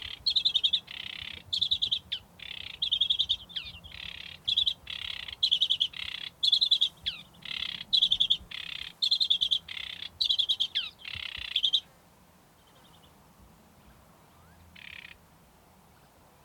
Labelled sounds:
Sedge Warbler (Acrocephalus schoenobaenus)
- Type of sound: song